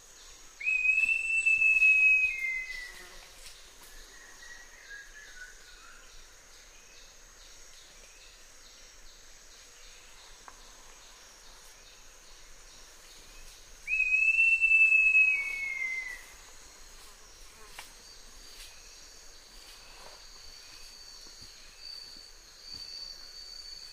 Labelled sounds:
Long-tailed Hawk (Urotriorchis macrourus)
- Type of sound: call